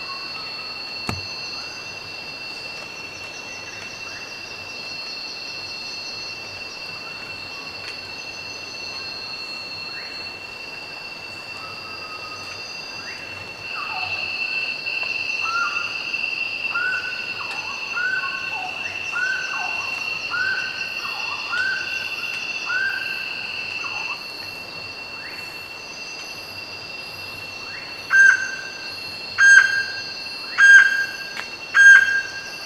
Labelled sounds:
Shovel-billed Kookaburra (Clytoceyx rex)
- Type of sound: song